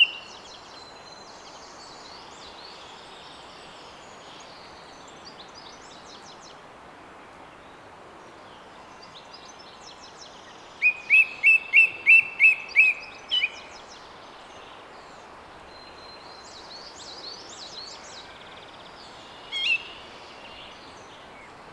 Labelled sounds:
Song Thrush (Turdus philomelos)
- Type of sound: song